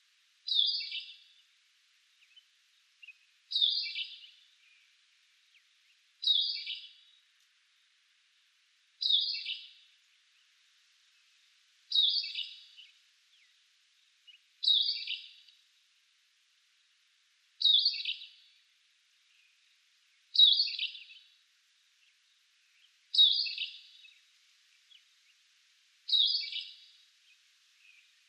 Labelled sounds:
Sulphur-bellied Flycatcher (Myiodynastes luteiventris)
- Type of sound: dawn song